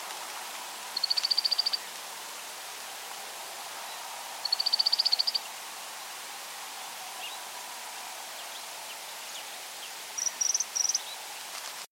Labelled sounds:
African Firefinch (Lagonosticta rubricata)
- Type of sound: song
- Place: Grahamstown, Western District, Eastern Cape, South Africa
- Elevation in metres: 650
- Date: 2015-04-15 16:00
- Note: Bird singing from an Acacia Karoo tree in semi fynbos area in autumn